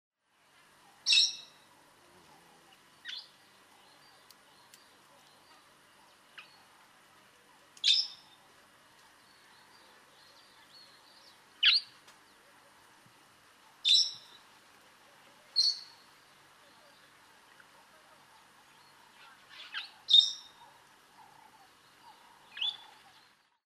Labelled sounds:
Brown-headed Parrot (Poicephalus cryptoxanthus)
- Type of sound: call
- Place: Punda Maria area, Kruger National Park, Limpopo, South Africa
- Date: 2013-02-08 09:00